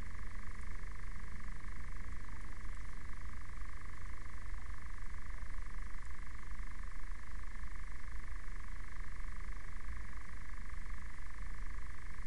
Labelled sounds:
European Nightjar (Caprimulgus europaeus)
- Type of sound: song